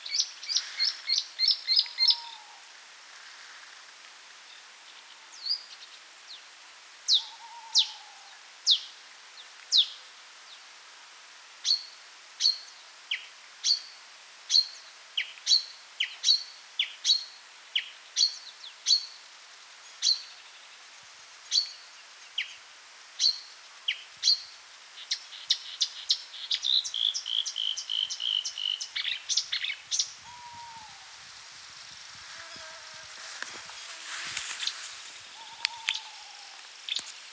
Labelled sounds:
Marsh Warbler (Acrocephalus palustris)
- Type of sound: song